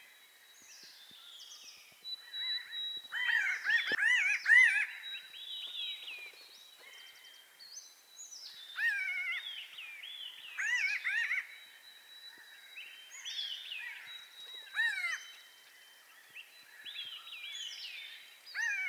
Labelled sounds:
Pinyon Jay (Gymnorhinus cyanocephalus)
- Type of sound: call